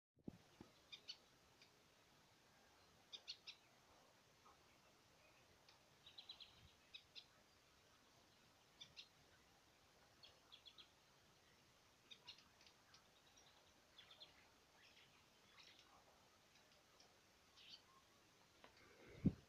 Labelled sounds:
Amethyst Sunbird (Chalcomitra amethystina)
- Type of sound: call
- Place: kwakilusu, oloitoktok, Kenya
- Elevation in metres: 1400
- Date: 2019-07-06 09:11